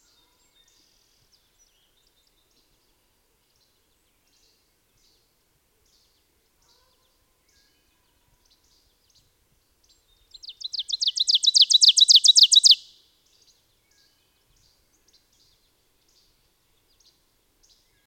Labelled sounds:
Ovenbird (Seiurus aurocapilla)
- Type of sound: song